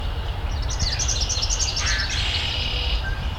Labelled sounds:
Palm Warbler (Setophaga palmarum)
- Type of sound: song
- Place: Ohio, Crane Creek SP, United States
- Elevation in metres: 175
- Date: 2007-05-02